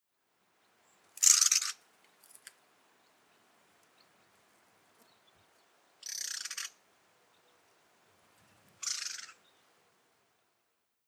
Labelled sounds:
Mistle Thrush (Turdus viscivorus)
- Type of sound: flight call
- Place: Överrödå, Umeå, Västerbottens län, Sweden
- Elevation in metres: 280
- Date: 2021-07-09 11:00